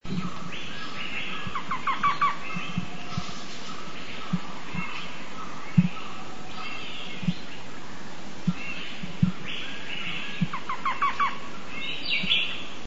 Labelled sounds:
Orange-breasted Trogon (Harpactes oreskios)
- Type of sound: song
- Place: Khao Yai National Park, Nakhon Ratchasima, Thailand